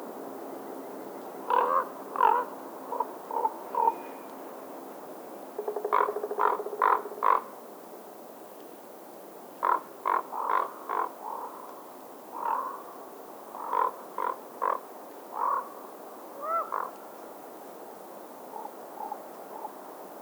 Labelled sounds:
Northern Raven (Corvus corax)
- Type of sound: call
- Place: Stony Man Overlook, SNP, Page County, Virginia, United States
- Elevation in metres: 950
- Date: 2024-02-06 10:06